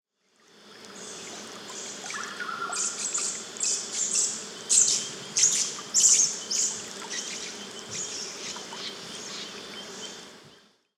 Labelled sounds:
Little Lorikeet (Parvipsitta pusilla)
- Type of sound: flight call
- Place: Coorongooba campground, Wollemi NP, New South Wales, Australia
- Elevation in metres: 280
- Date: 2019-03-04 09:30